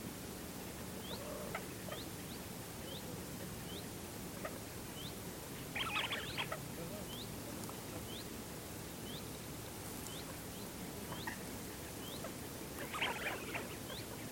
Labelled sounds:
Tufted Duck (Aythya fuligula)
- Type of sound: song